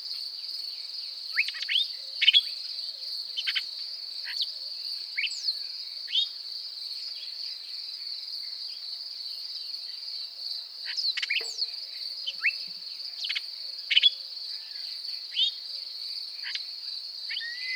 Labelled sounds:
Hooded Oriole (Icterus cucullatus)
- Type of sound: dawn song